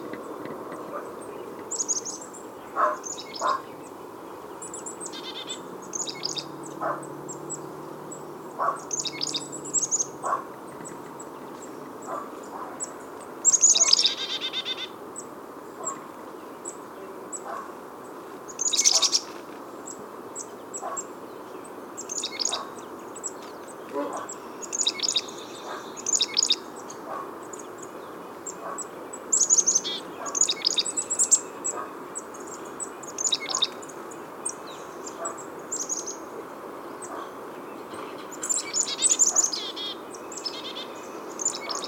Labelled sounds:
Black-capped Chickadee (Poecile atricapillus)
- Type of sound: call
- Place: Olympia, Thurston County, Washington, United States
- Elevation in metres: 60
- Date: 2019-05-07 07:51
- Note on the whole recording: Recorded soon after XC473415. No visual confirmation of singer in previous recording, but likely that one of these birds is the same individual based on location. Normalized to -3 dB